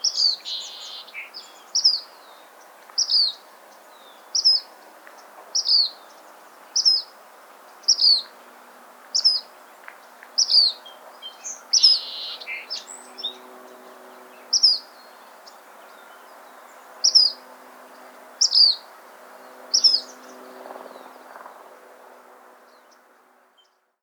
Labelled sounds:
Black Phoebe (Sayornis nigricans)
- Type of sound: song